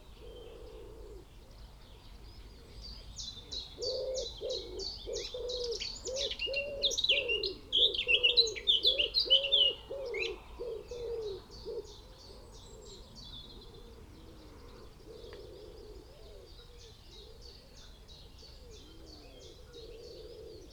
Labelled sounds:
Eurasian Blackcap (Sylvia atricapilla)
- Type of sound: song